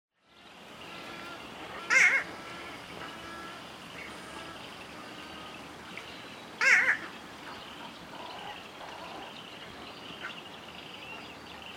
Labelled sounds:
Fish Crow (Corvus ossifragus)
- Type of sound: call
- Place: Wakodahatchee Wetlands, Palm Beach County, Florida, United States
- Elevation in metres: 10
- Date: 2014-07-11 14:49
- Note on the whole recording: in shade on cyprus tree by wading bird colony